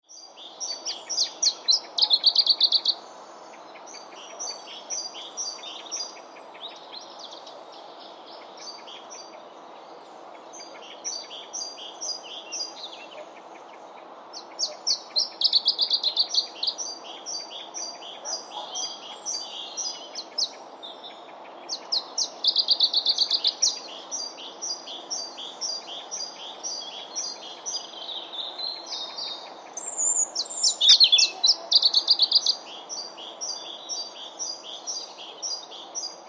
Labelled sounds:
Iberian Chiffchaff (Phylloscopus ibericus)
- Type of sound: subsong
- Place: Sisalde, Ames, A Coruña, Galicia, Spain
- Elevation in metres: 30
- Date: 2022-03-14 19:00